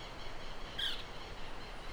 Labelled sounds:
Masked Trogon (Trogon personatus)
- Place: Dagua, Valle del Cauca, Colombia
- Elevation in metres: 1500
- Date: 2022-12-30 06:30